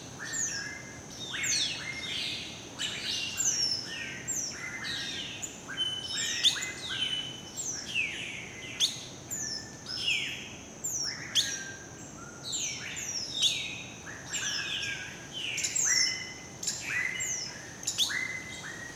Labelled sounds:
Melodious Blackbird (Dives dives)
- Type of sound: call